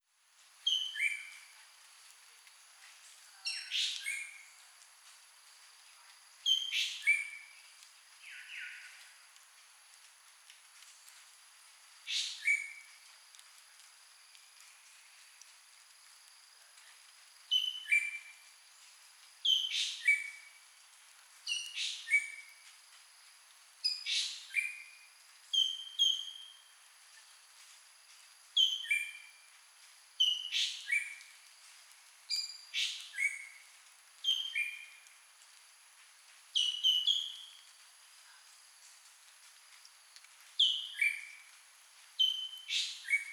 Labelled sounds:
Crow-billed Drongo (Dicrurus annectens)
- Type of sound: call, subsong
- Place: BirdLife International (Asia) Office, Singapore
- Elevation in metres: 10
- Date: 2023-01-19 18:30